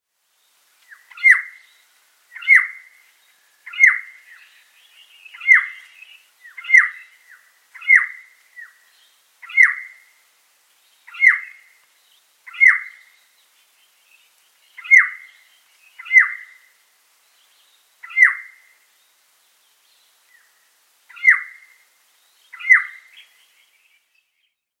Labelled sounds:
Black-headed Oriole (Oriolus larvatus)
- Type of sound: call
- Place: Ndlambe Local Municipality (near Port Alfred), Western District, Eastern Cape, South Africa
- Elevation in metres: 60
- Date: 2022-06-02 11:18
- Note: Single-note call from a bird in a tree in a wooded valley